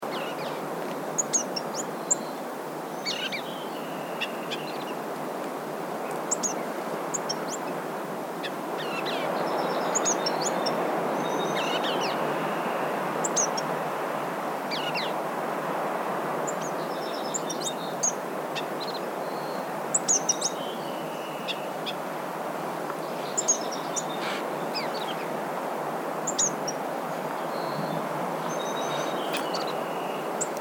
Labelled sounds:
Blue-grey Gnatcatcher (Polioptila caerulea)
- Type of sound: call, song
- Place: Plateau S of Paradox Valley, Montrose County, Colorado, United States
- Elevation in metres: 1900
- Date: 2014-05-21 18:57
- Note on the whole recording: Mix of songs and calls from bird in PJ. Windy conditions. Wind noise below 100Hz filtered